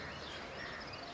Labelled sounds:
Little Swift (Apus affinis)
- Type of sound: call
- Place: Durgapur, Bardhaman, West Bengal, India
- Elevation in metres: 80
- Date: 2014-02-08 7:45
- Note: Equipment: Canon PS SX 150 IS